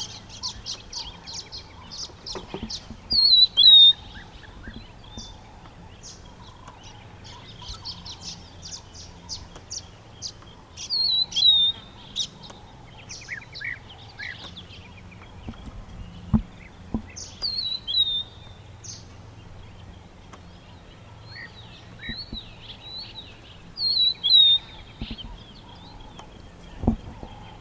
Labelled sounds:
Rufous-naped Lark (Mirafra africana)
- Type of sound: call